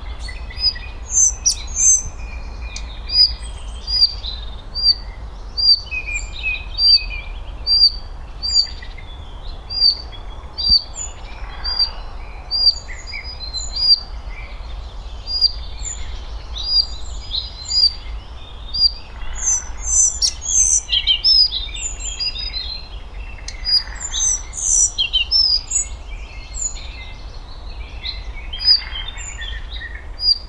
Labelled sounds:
Collared Flycatcher (Ficedula albicollis)